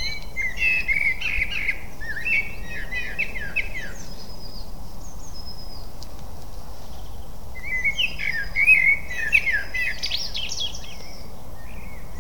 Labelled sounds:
Common Blackbird (Turdus merula)
- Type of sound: song